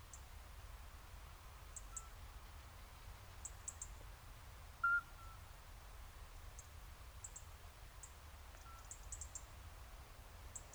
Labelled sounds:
Iberian Midwife Toad (Alytes cisternasii)
- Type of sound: advertisement call